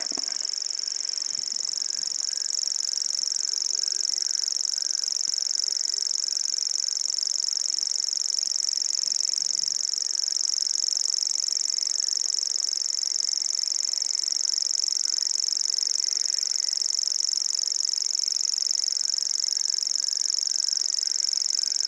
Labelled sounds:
Common Grasshopper Warbler (Locustella naevia)
- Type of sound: song
- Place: Dzierzgowo (near Nowe Łączyno ), Przasnysz County, Masovian Voivodeship, Poland
- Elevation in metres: 140
- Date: 2012-06-07 23:30